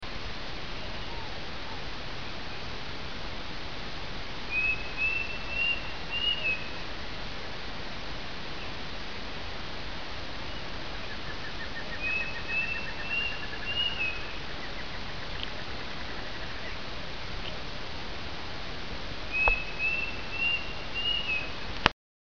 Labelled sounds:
Striped Cuckoo (Tapera naevia)
- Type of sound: song
- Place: Cosiguina Sur, Chinandega, Nicaragua
- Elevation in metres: 20
- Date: 2011-05-09